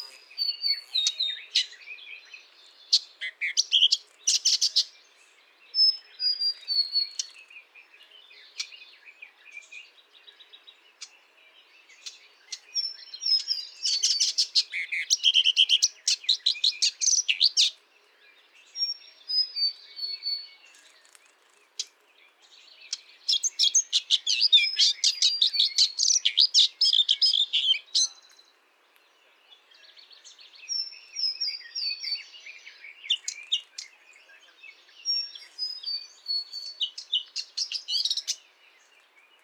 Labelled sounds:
Blunt-winged Warbler (Acrocephalus concinens)